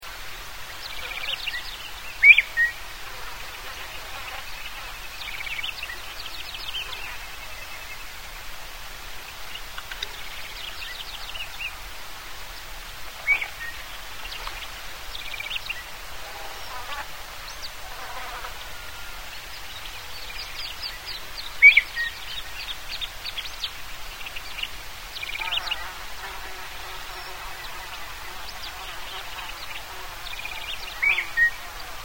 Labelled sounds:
Huayco Tinamou (Rhynchotus maculicollis)
- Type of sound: Song
- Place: Abra del Cóndor, Serranía Huacayoj, Tarija, Bolivia
- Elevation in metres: 2650
- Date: 1994-11-03 7:20